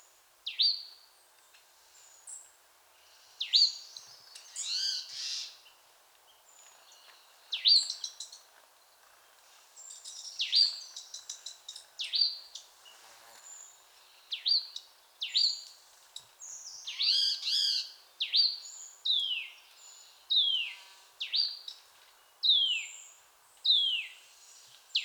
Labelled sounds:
Hutton's Vireo (Vireo huttoni)
- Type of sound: call, song
- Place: San Augustin Etla, camino al bosque, Mexico
- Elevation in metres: 1900
- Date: 2022-07-01 10:06